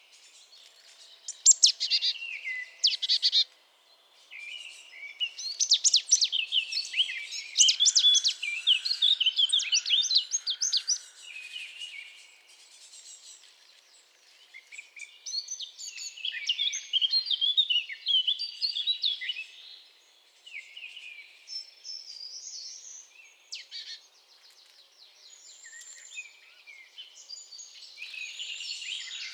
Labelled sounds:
Marsh Tit (Poecile palustris)
- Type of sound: alarm call, call, song
- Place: Forêt Domaniale des Trois Pignons (near Arbonne-la-Forêt), Seine-et-Marne, Île-de-France, France
- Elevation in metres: 70
- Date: 2019-06-01 06:00